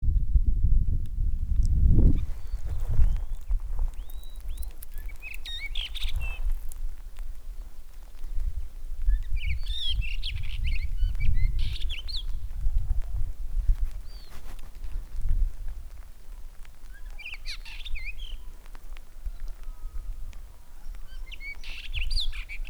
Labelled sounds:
Common Rock Thrush (Monticola saxatilis)
- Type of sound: call
- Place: Büzeyir, Lerik, Ardabil Province, Azerbaijan
- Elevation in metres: 1500
- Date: 2019-04-13 08:30